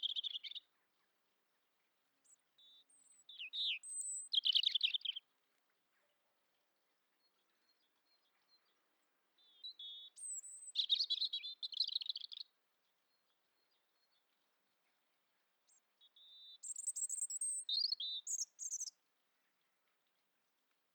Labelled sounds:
European Robin (Erithacus rubecula)
- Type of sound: song